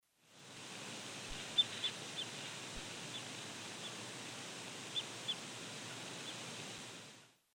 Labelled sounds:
Parrot Crossbill (Loxia pytyopsittacus)
- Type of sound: flight call
- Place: Rävkilarna, Östervåla area, Uppland, Sweden
- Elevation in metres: 80
- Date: 2013-03-09 08:40